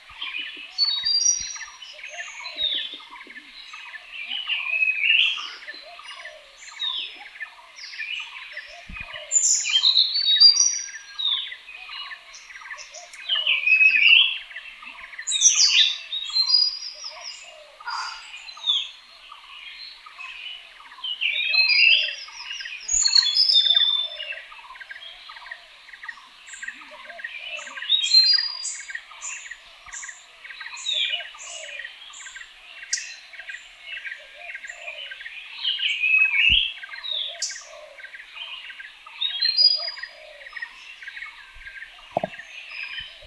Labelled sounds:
Hill Blue Flycatcher (Cyornis whitei)
- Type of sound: song